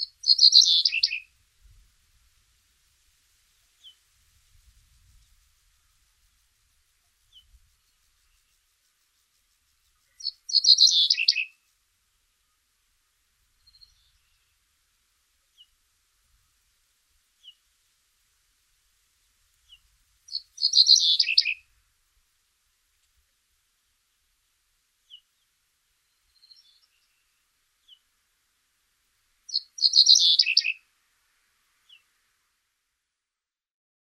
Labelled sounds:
Cinereous Bunting (Emberiza cineracea)
- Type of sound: song